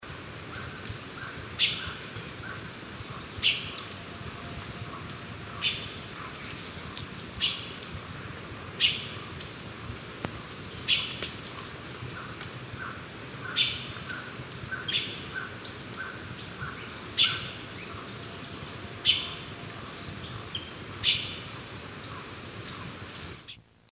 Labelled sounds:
Lemon-rumped Tanager (Ramphocelus icteronotus)
- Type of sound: call
- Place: AM Ecuador El Oro: Reserva Buenaventura 9 km WNW Piñas
- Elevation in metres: 900
- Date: 1991-01-31